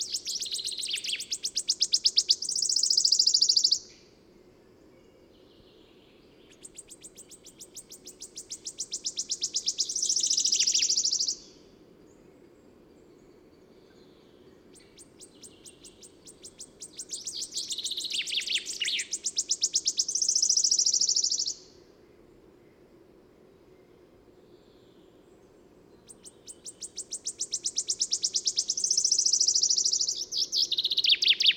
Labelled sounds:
Wood Warbler (Phylloscopus sibilatrix)
- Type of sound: song